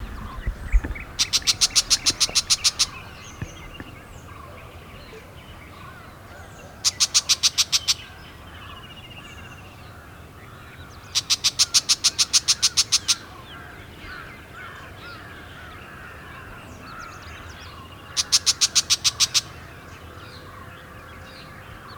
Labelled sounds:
Brown Shrike (Lanius cristatus)
- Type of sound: call
- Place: Bengaluru, Bangalore Urban, Karnataka, India
- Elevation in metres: 850
- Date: 2019-04-08 06:30